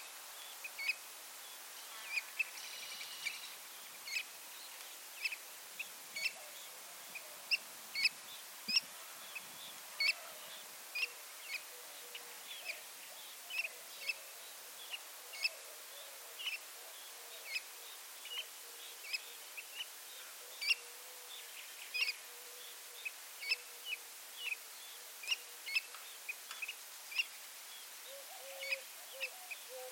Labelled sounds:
Ash-throated Flycatcher (Myiarchus cinerascens)